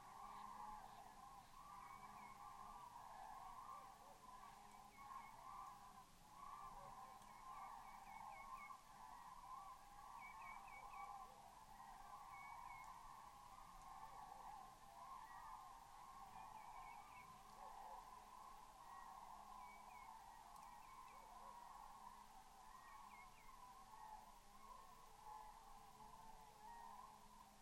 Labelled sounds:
Common Greenshank (Tringa nebularia)
- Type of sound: call